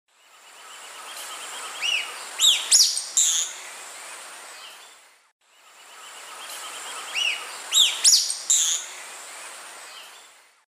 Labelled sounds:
Golden-headed Manakin (Ceratopipra erythrocephala)
- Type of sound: call
- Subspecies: berlepschi
- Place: Sucumbíos: Pañacocha, left (n) bank Río Napo, Ecuador
- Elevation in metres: 230